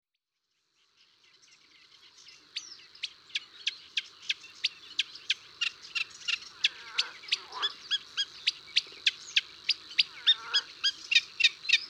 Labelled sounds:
Eurasian Reed Warbler (Acrocephalus scirpaceus)
- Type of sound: song
- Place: Constanța, Romania
- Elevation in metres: 0
- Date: 1998-04-19 06:00